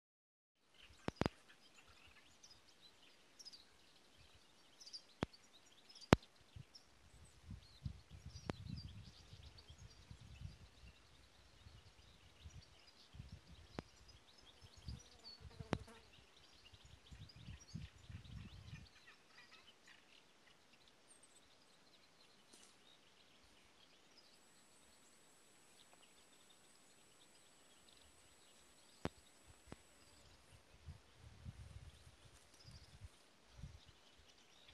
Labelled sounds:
Olive-tree Warbler (Hippolais olivetorum)
- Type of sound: song
- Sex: male
- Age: adult
- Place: İshaklar, Ulubey, Uşak, Turkey
- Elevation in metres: 750
- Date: 2017-05-04 11:00